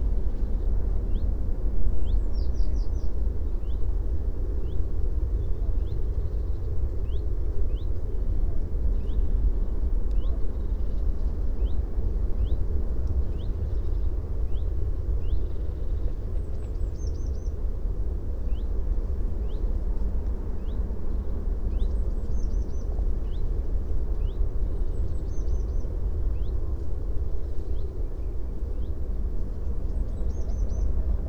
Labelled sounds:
Common Chiffchaff (Phylloscopus collybita)
- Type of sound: call
- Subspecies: collybita
- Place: Tacumshin Lake (East End), County Wexford, Ireland
- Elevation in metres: 0
- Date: 2023-01-02 12:30